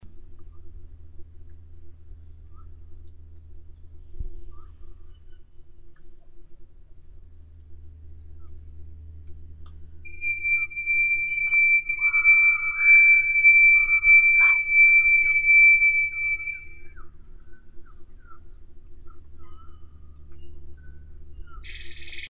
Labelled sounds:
Blue Jewel-babbler (Ptilorrhoa caerulescens)
- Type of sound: call
- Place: Nimbokrang, Jayapura, Papua, Indonesia
- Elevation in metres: 50
- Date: 2017-07-15 08:30